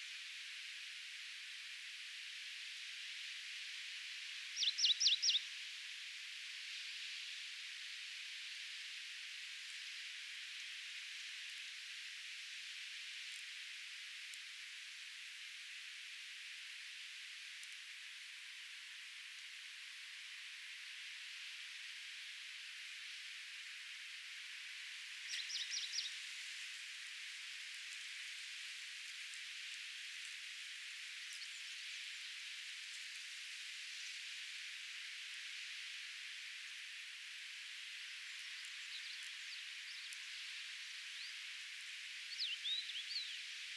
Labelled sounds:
Dusky Warbler (Phylloscopus fuscatus)
- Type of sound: song